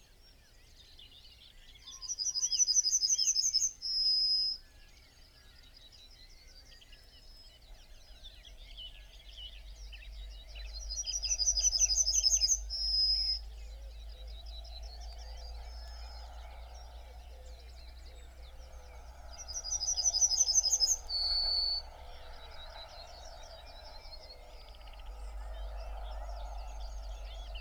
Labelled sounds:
Yellowhammer (Emberiza citrinella)
- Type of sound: song